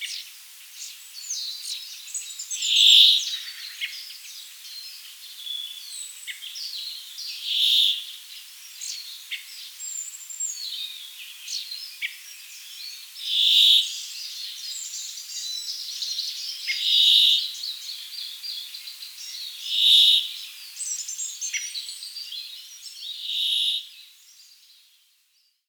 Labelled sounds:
Brambling (Fringilla montifringilla)
- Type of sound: song